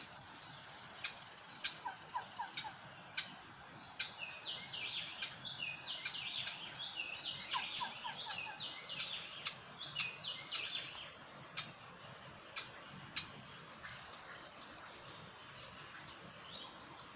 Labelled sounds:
Rufous-and-white Wren (Thryophilus rufalbus)